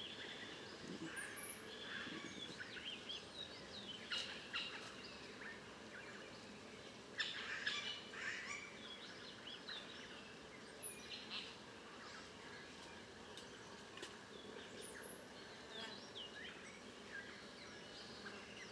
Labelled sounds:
Golden-cheeked Woodpecker (Melanerpes chrysogenys)